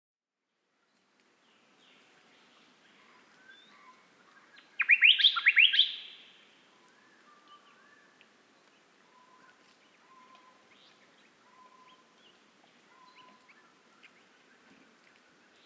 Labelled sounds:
White-plumed Honeyeater (Ptilotula penicillata)
- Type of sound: song
- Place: The Pilliga, New South Wales, Australia
- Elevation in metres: 320
- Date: 2020-06-28 11:30